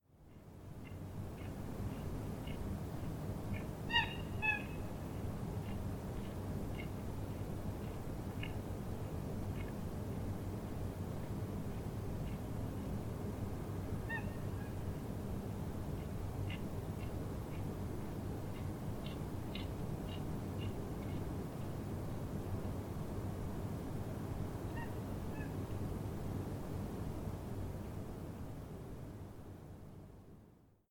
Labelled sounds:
Eurasian Coot (Fulica atra)
- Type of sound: nocturnal flight call
- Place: Kisa Kulla (near Kisa), Kinda Municipality, Östergötlands län, Sweden
- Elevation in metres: 130
- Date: 2021-03-27 00:00